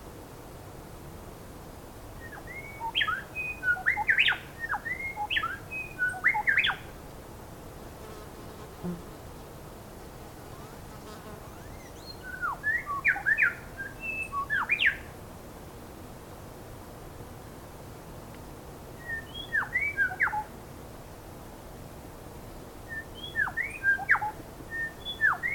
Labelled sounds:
Whiskered Wren (Pheugopedius mystacalis)